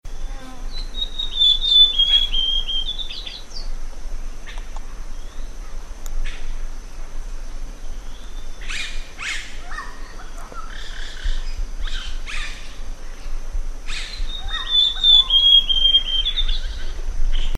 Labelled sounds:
Amazonian Grosbeak (Cyanoloxia rothschildii)
- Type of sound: song
- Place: Centro de Pesquisa Canguçu, Pium, Tocantins, Brazil
- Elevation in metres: 180
- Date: 2005-10-10 08:00